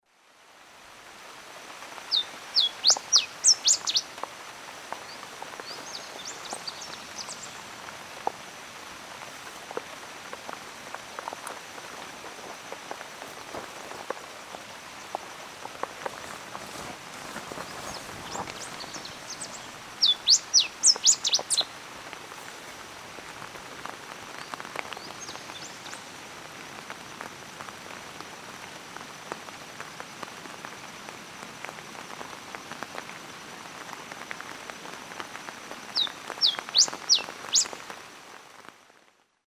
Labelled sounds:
Chestnut-throated Seedeater (Sporophila telasco)
- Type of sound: song
- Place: Manabí: Pedernales, Ecuador
- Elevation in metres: 30